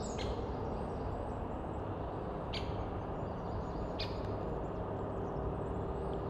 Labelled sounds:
Great Spotted Woodpecker (Dendrocopos major)
- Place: Davydiv, Pustomytivs'kyi district, L'vivs'ka oblast, Ukraine
- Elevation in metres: 340
- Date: 2021-04-13 14:00